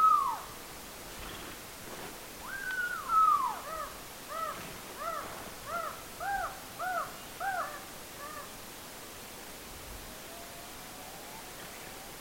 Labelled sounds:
Bar-tailed Trogon (Apaloderma vittatum)
- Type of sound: call